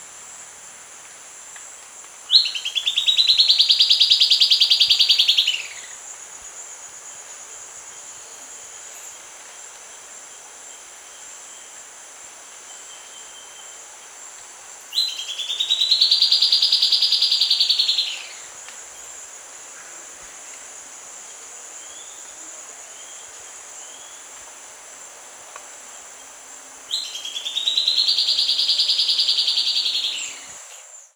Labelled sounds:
Silvered Antbird (Sclateria naevia)
- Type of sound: song